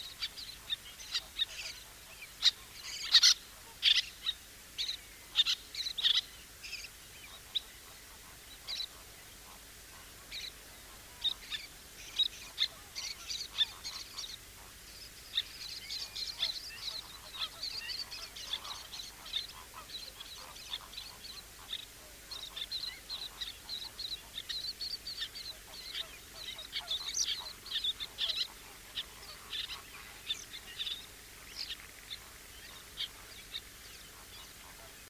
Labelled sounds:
Little Tern (Sternula albifrons)
- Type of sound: flight call